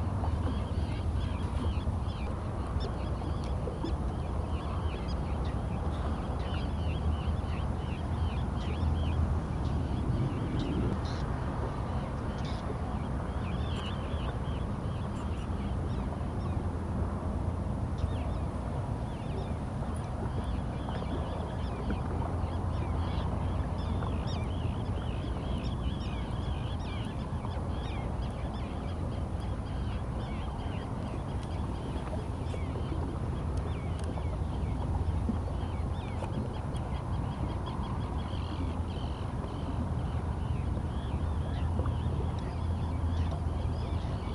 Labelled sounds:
Whiskered Tern (Chlidonias hybrida)
- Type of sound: call